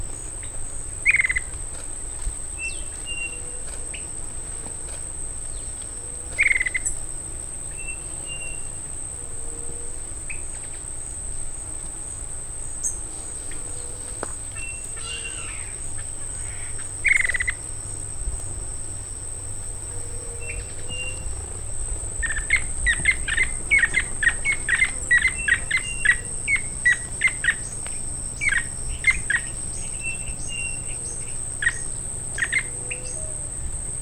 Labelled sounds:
Black-and-white Antbird (Myrmochanes hemileucus)
- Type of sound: call, song
- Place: Manacapuru, Amazonas, Brazil
- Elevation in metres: 10
- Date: 2016-10-22 16:00